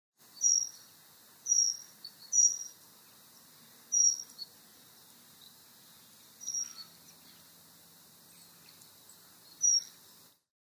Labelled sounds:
Dunnock (Prunella modularis)
- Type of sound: call
- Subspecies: modularis
- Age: adult
- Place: Warszawa, Wisła przy ul. Odkryta, Poland
- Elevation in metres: 80
- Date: 2020-10-10 10:00